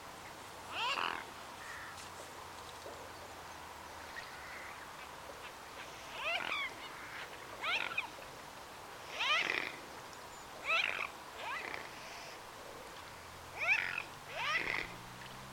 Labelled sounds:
Mute Swan (Cygnus olor)
- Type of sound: call
- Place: Great Britain, Hertfordshire, England, United Kingdom
- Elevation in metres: 110
- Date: 2020-11-20 09:35